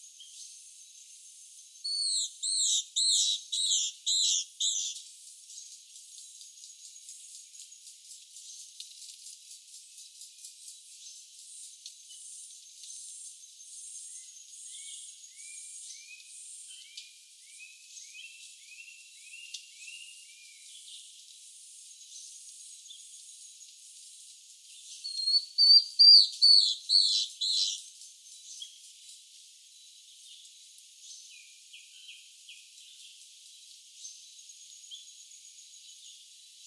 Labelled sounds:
Scaled Antbird (Drymophila squamata)
- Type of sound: song